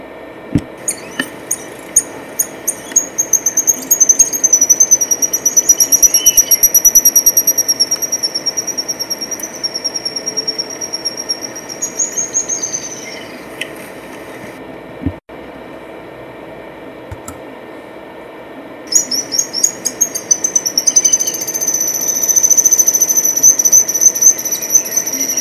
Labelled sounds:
Grey-headed Spinetail (Cranioleuca semicinerea)
- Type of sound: alarm call, begging call, call, flight call, song
- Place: Agronomia UFGO - Rio Meia Ponte/Córrego Samambaia., Brazil
- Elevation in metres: 800
- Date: 2019-09-25 07:30